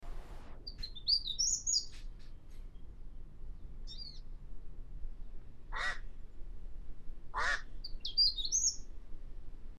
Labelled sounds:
Mayotte Sunbird (Cinnyris coquerellii)
- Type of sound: call, song
- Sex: male
- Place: Bandrélé, Mayotte, France
- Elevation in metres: 30
- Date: 2014-05-13 09:00
- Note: Intervalle entre les vocalises raccourci. Cri de Corbeau pie en vol en arrière plan